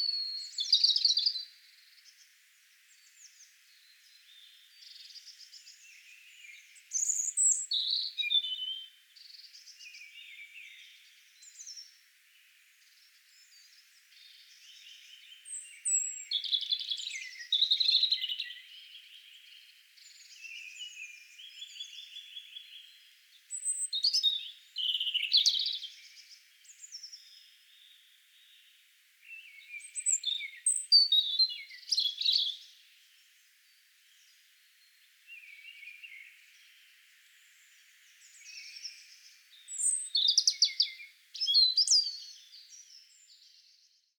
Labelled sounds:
European Robin (Erithacus rubecula)
- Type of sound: song